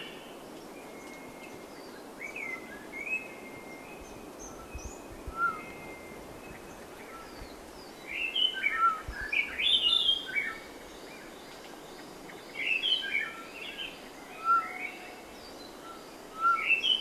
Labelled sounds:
Tanzanian Illadopsis (Illadopsis distans)
- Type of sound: song